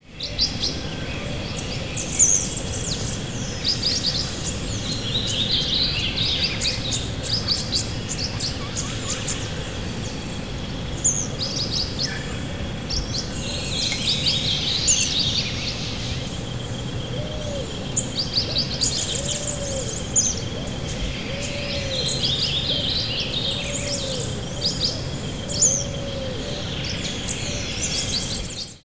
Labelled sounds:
Variegated Flycatcher (Empidonomus varius)
- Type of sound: call
- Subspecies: varius
- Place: Floresta Estadual Edmundo Navarro de Andrade (FEENA), Rio Claro, São Paulo, Brazil
- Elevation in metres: 650
- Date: 2019-10-01 06:15